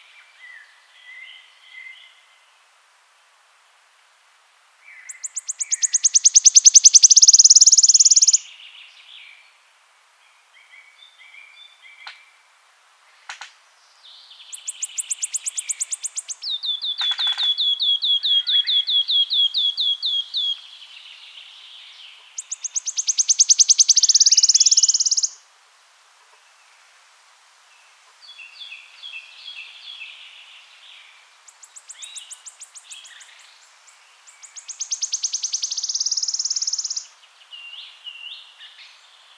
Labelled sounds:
Wood Warbler (Phylloscopus sibilatrix)
- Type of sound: song